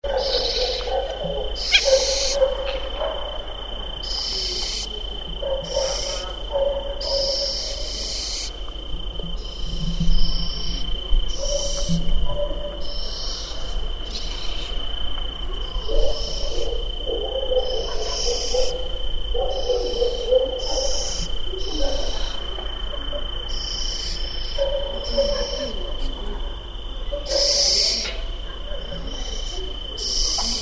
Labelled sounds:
Western Barn Owl (Tyto alba)
- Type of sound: call
- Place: Castrovillari, Provincia di Cosenza, Calabria, Italy
- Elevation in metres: 440
- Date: 2015-07-15 22:35
- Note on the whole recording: Likely hissing calls of two nestlings